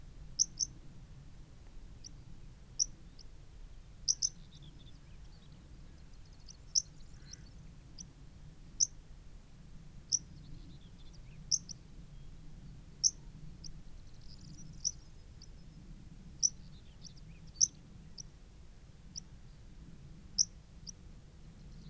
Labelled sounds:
Corn Bunting (Emberiza calandra)
- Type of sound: call, flight call
- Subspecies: calandra
- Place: Ryedale District (near Helperthorpe), North Yorkshire, England, United Kingdom
- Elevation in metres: 110
- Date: 2014-07-22 07:55